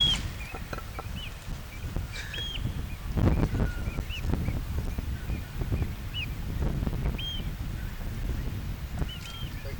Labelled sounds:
Eurasian Oystercatcher (Haematopus ostralegus)
- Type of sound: call, flight call
- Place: Swale District (near Oare), Kent, England, United Kingdom
- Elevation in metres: 0
- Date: 2020-07-31 12:35